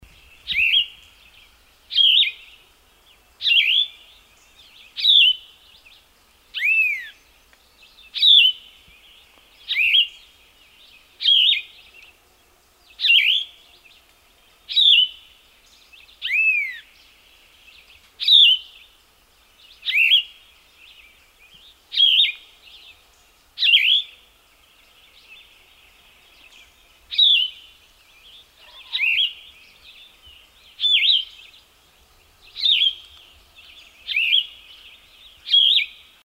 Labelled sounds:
Yellow-throated Vireo (Vireo flavifrons)
- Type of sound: song
- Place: Foothills Parkway, Walland, Tennessee, United States
- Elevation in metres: 1000
- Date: 2012-05-06
- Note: Response to playback of XC100597, really close in the understory and lower boughs of the tree